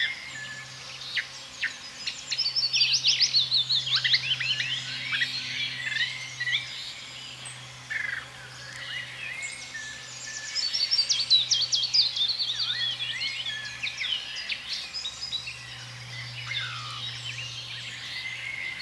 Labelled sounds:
Willow Warbler (Phylloscopus trochilus)